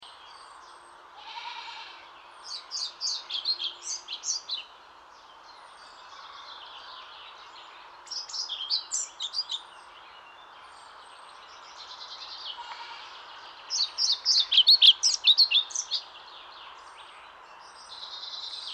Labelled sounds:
European Pied Flycatcher (Ficedula hypoleuca)
- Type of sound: song
- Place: Landgoed Twickel Zuidelijk deel, Netherlands
- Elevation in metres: 20
- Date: 2019-04-20 08:38
- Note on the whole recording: Sheep nearby